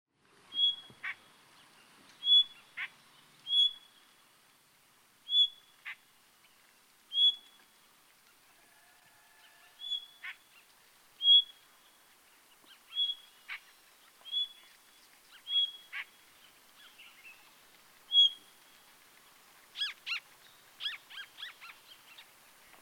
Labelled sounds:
Blue-capped Rock Thrush (Monticola cinclorhyncha)
- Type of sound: call
- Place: Mohan area, Corbett NP buffer zone, Uttarakhand, India
- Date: 2019-04-10 18:00